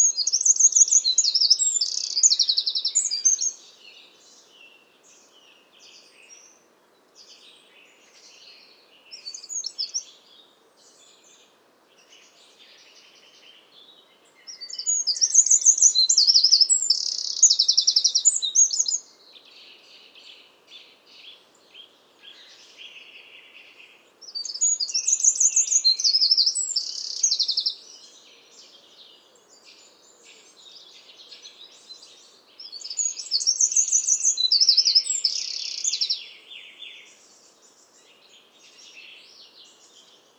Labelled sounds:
Eurasian Wren (Troglodytes troglodytes)
- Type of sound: song